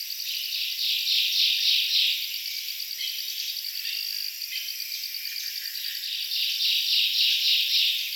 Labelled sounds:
Evergreen Forest Warbler (Bradypterus lopezi)
- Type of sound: song
- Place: Vikongwa camp and general area, Ndundulu, Udzungwa Mts, Tanzania
- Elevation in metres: 1385
- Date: 2018-11-02 09:04